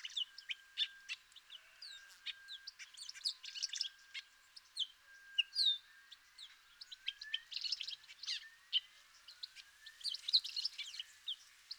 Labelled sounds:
Elegant Euphonia (Chlorophonia elegantissima)
- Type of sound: song